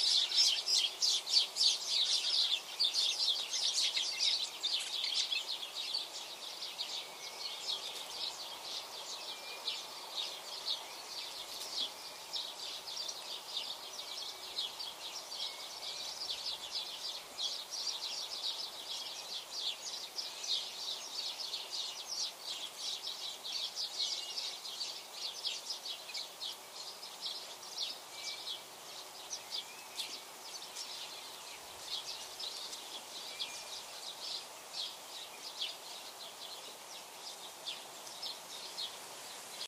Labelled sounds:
House Sparrow (Passer domesticus)
- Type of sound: song